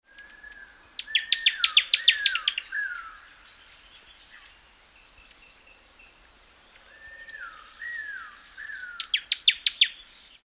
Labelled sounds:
Common Newtonia (Newtonia brunneicauda)
- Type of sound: song
- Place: Ankarafantsika National Park, Mahajanga Province, Madagascar
- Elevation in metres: 180
- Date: 2019-08-17